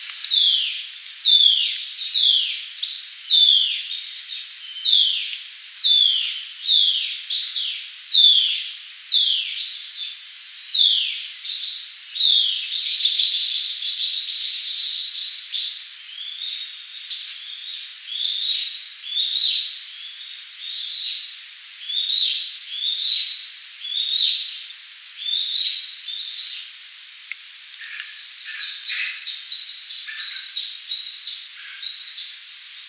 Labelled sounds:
Dot-backed Antbird (Hylophylax punctulatus)
- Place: Sacha Lodge, Sucumbios, Ecuador
- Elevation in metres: 240
- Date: 2021-09-23 16:00